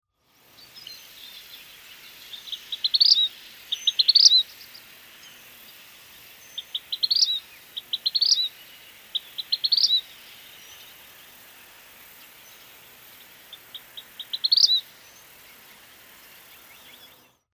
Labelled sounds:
Vermilion Flycatcher (Pyrocephalus obscurus)
- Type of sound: song
- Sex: male
- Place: Falcon County Park (near Falcon State Park), Starr Co, Texas, United States
- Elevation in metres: 100
- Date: 2015-05-10 18:14
- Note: male perched on low branch